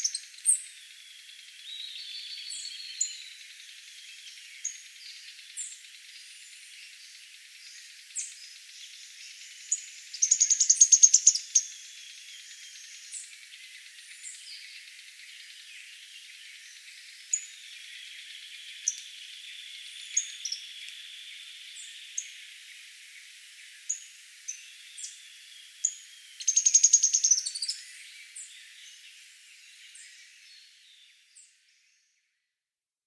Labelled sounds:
Sharp-billed Treehunter (Heliobletus contaminatus)
- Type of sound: song